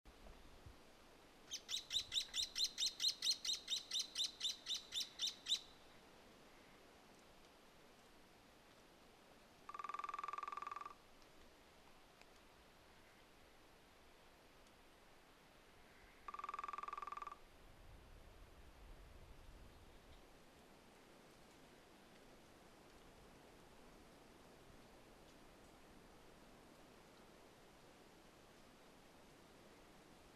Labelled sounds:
Nuttall's Woodpecker (Dryobates nuttallii)
- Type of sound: whinny, drums
- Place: Meling Ranch, Sierra San Pedro Martir, Baja California, Mexico
- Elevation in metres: 600
- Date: 2010-09-23
- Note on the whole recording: 2nd cut of individuals Nos 2 and 3